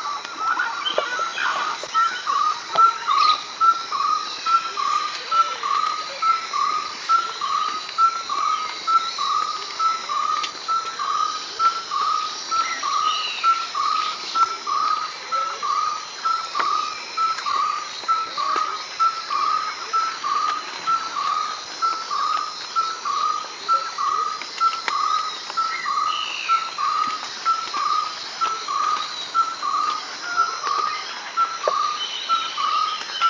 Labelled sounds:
Chestnut-headed Crake (Rufirallus castaneiceps)
- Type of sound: song
- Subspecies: coccineipes
- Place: Reserva Extrativista Alto Juruá. Foz do Breu, Brazil
- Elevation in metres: 230
- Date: 1999-09-14 6:10
- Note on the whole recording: Low secondary vegetation beside river